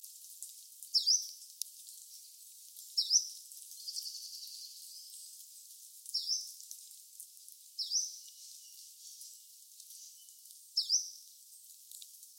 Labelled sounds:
Hume's Leaf Warbler (Phylloscopus humei)
- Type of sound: call
- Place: Dalen, Coevorden, Drenthe, Netherlands
- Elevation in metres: 10
- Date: 2016-12-10 16:04